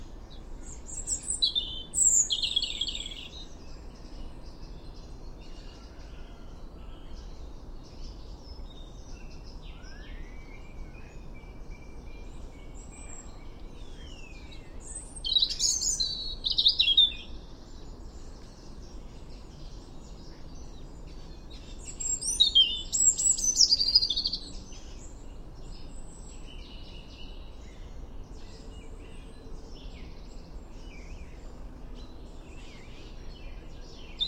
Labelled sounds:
European Robin (Erithacus rubecula)
- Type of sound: song
- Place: Valle du Gesvres entre pont de Massigné y Pont de Forges, La Chapelle-sur-Erdre, Loire-Atlantique, Pays de la Loire, France
- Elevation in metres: 20
- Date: 2016-01-06 09:30